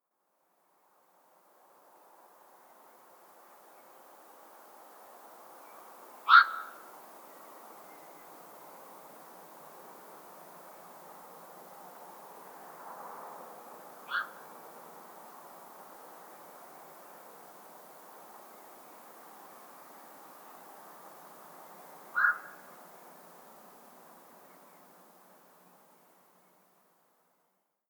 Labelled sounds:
Black-crowned Night Heron (Nycticorax nycticorax)
- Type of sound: flight call, nocturnal flight call
- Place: Ida Gerhard, Netherlands
- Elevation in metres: 10
- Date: 2022-03-22 04:58